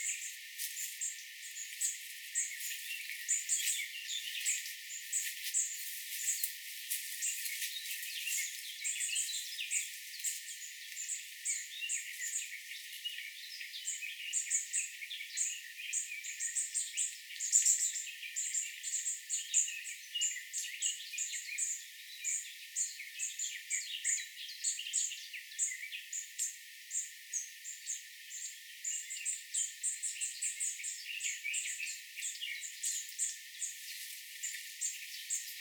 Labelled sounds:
Hawfinch (Coccothraustes coccothraustes)
- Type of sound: call